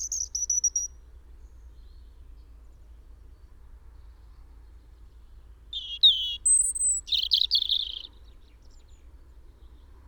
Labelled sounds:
European Robin (Erithacus rubecula)
- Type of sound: song